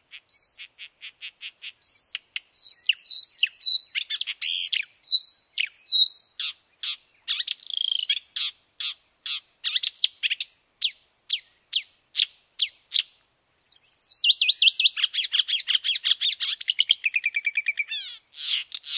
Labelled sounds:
Marsh Warbler (Acrocephalus palustris)